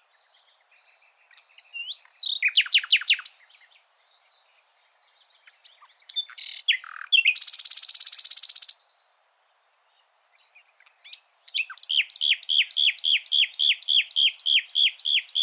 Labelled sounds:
Common Nightingale (Luscinia megarhynchos)
- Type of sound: song